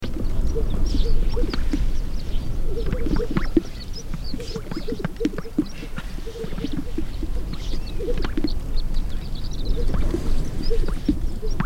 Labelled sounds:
Sage Grouse (Centrocercus urophasianus)
- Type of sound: song, lekking males
- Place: Grouse lek, Jackson County, Colorado, United States
- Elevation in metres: 2600
- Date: 2015-04-25 05:49